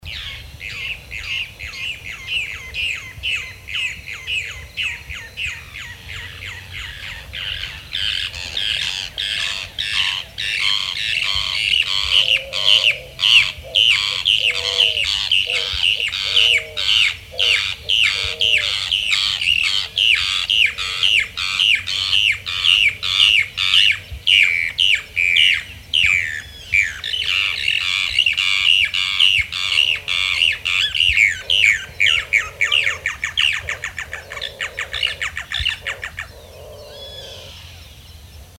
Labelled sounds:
Brown Cacholote (Pseudoseisura lophotes)
- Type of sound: duet
- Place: Córdoba: Embalse, Argentina
- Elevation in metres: 537
- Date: 2015-02-03 06:46
- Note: Duets of 3 pairs. Park with exotic trees (eucalyptus, conifers)